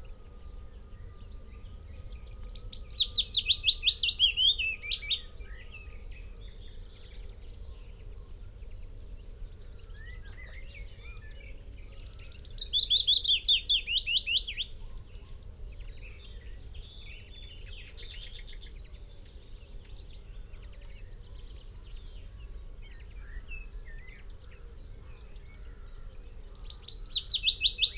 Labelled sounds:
Willow Warbler (Phylloscopus trochilus)
- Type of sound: song